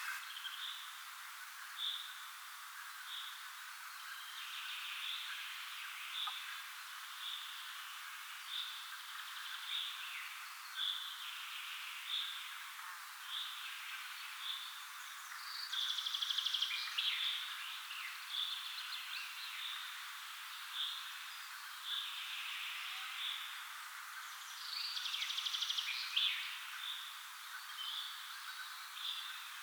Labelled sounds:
Common Chaffinch (Fringilla coelebs)
- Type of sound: call, song
- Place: Fischach (near Augsburg), Schwaben, Bayern, Germany
- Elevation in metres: 500
- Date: 2016-06-24 19:30
- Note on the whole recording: "..& rain call" -- in mixed forest --sound was trapped .(hab.2b) ...vielen dank an 'katha u. max', die meinen recorder vorort brachten!